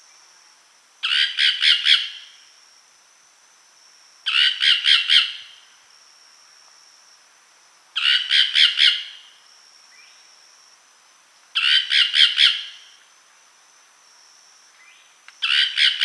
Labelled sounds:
Pernambuco Foliage-gleaner (Automolus lammi)
- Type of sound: song